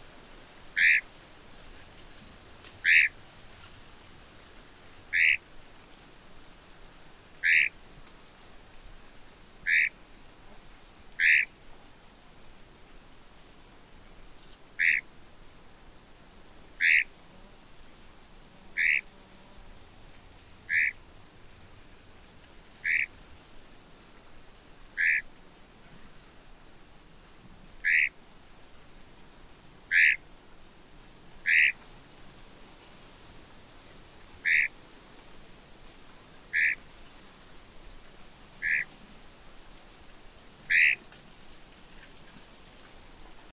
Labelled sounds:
White-crowned Manakin (Pseudopipra pipra)
- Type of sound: call